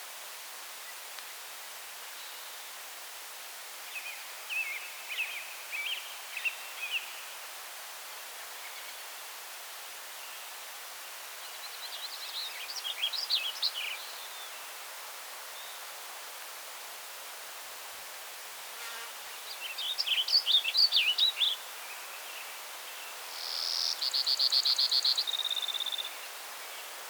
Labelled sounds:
Warbling Vireo (Vireo gilvus)
- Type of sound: song
- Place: Military Crossing East, Chiloquin, Klamath County, Oregon, United States
- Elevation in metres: 1400
- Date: 2021-06-01 17:40